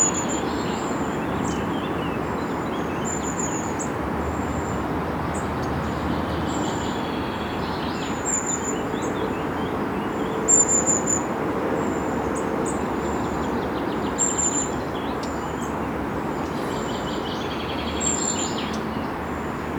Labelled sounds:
Long-tailed Tit (Aegithalos caudatus)
- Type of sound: call